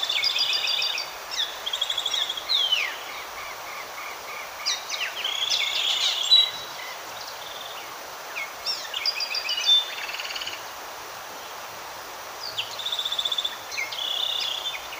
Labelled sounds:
Austral Blackbird (Curaeus curaeus)
- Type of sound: song